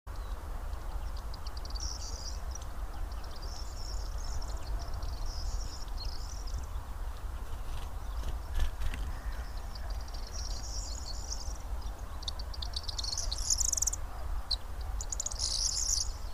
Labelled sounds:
Corn Bunting (Emberiza calandra)
- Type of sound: call, subsong
- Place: espartinas, sevilla, andalucía, Spain
- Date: 2017-01-07